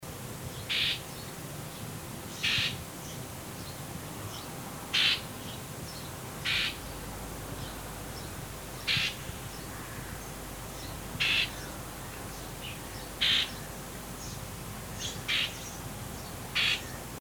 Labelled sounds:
Common Whitethroat (Curruca communis)
- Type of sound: scold
- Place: Fairyhill, Denmark
- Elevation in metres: 25
- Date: 1982-06-20